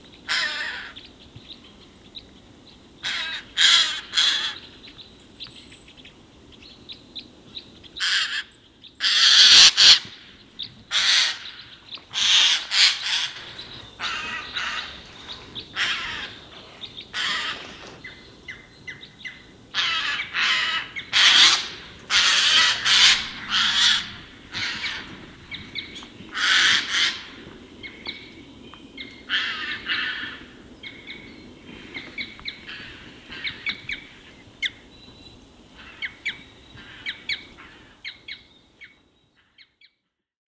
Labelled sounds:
Eurasian Jay (Garrulus glandarius)
- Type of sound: call